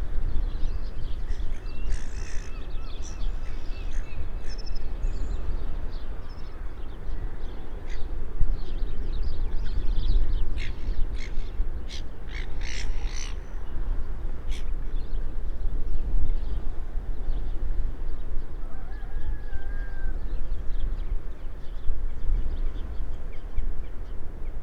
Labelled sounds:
Black-headed Gull (Chroicocephalus ridibundus)